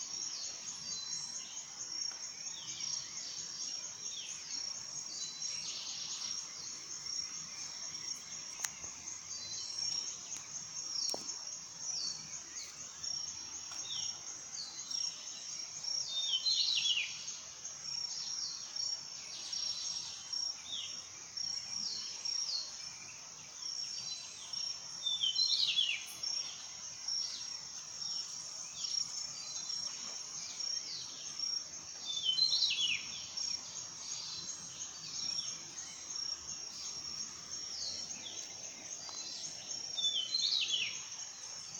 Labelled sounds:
Rufous-breasted Wren (Pheugopedius rutilus)
- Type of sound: song